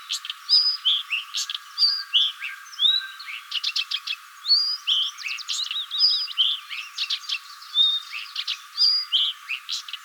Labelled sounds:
Blyth's Reed Warbler (Acrocephalus dumetorum)
- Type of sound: song